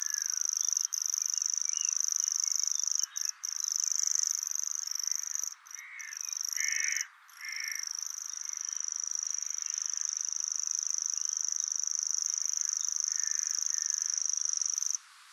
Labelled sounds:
Common Grasshopper Warbler (Locustella naevia)
- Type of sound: song
- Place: Oder-Spree (near Spreenhagen), Brandenburg, Germany
- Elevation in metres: 40
- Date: 2020-05-11 05:27